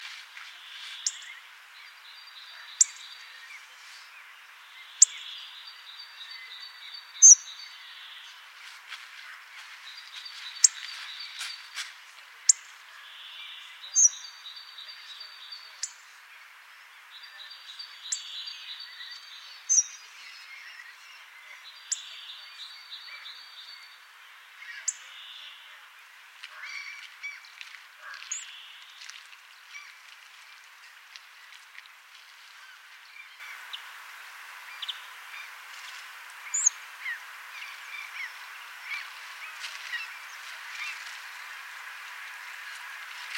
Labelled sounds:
Hawfinch (Coccothraustes coccothraustes)
- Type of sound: call, song
- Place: Straumsbukta SNI, Norway
- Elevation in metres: 10
- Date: 2019-04-24 09:30
- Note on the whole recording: Zoom F4 Telinga, bird perched in top of Spruce